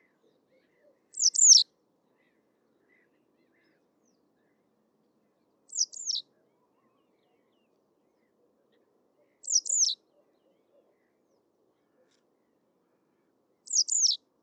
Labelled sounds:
Western Yellow Wagtail (Motacilla flava)
- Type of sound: song